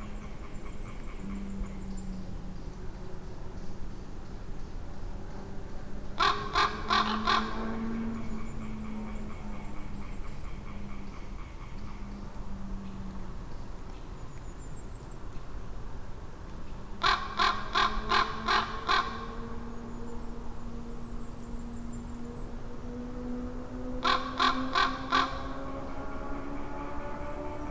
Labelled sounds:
Northern Raven (Corvus corax)
- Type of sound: call